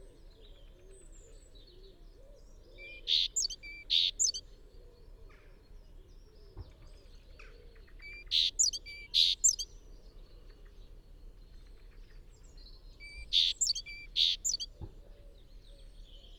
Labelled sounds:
Great Tit (Parus major)
- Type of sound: call